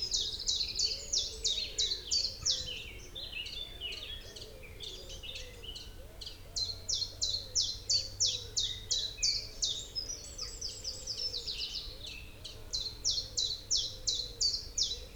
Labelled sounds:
Common Chiffchaff (Phylloscopus collybita)
- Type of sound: song